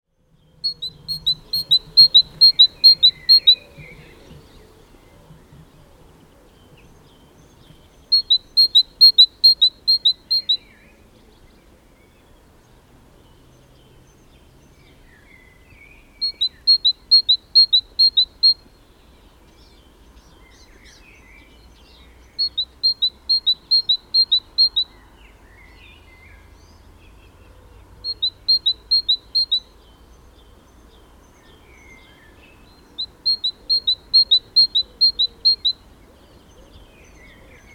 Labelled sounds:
Great Tit (Parus major)
- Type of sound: song
- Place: Hulsig St., Skagen, Frederikshavn Municipality, North Denmark Region, Denmark
- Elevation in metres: 10
- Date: 2017-04-15 12:30